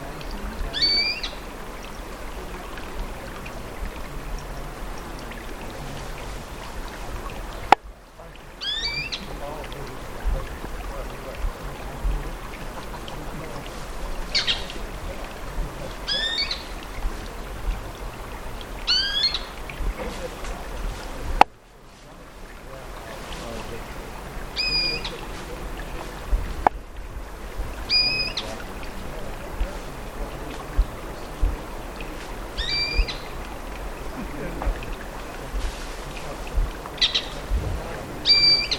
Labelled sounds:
Eared Quetzal (Euptilotis neoxenus)